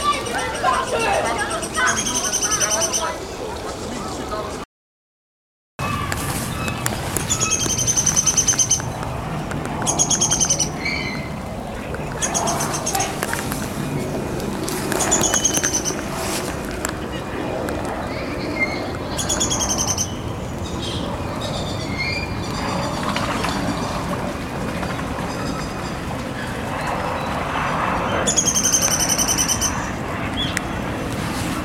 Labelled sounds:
Lesser Spotted Woodpecker (Dryobates minor)
- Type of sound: begging call